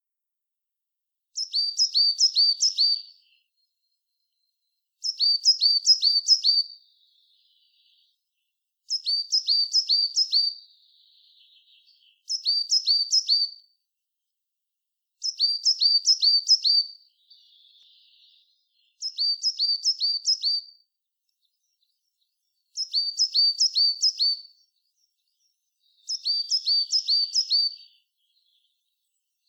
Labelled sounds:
Coal Tit (Periparus ater)
- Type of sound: song
- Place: Frankenbourg, Bas-Rhin, Grand Est, France
- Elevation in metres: 700
- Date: 2016-05-06 15:43